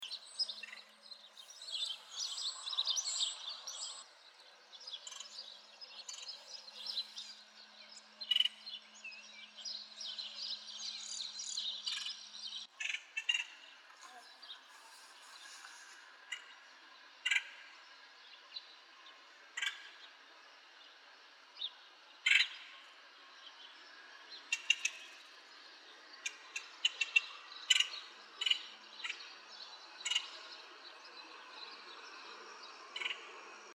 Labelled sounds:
Red-headed Woodpecker (Melanerpes erythrocephalus)
- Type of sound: call
- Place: San Simon, Cochise County, Arizona, United States
- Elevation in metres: 1100
- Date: 2023-01-06 08:44